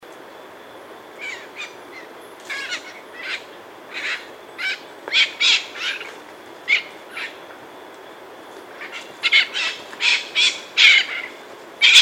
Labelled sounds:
Golden-plumed Parakeet (Leptosittaca branickii)
- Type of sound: call
- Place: SFF Otun-Quimbaya, Pereira, Risaralda, C Andes, Colombia
- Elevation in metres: 1875
- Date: 2012-04-25 10:03